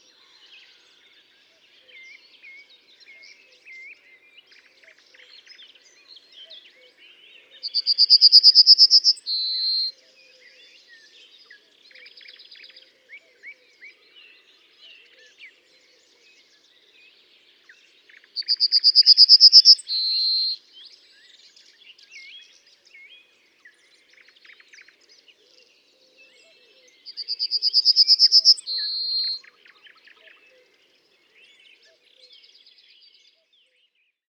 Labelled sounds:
Yellowhammer (Emberiza citrinella)
- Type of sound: song